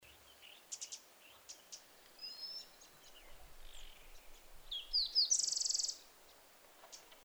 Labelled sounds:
White-bellied Sunbird (Cinnyris talatala)
- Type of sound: song
- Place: Mpala Safari Lodge, South Africa
- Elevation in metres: 360
- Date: 2018-11-12 07:30